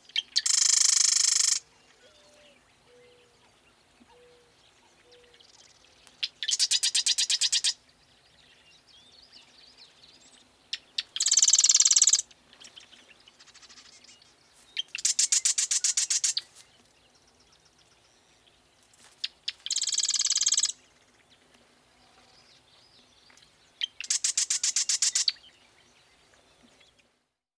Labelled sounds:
Marsh Wren (Cistothorus palustris)
- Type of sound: song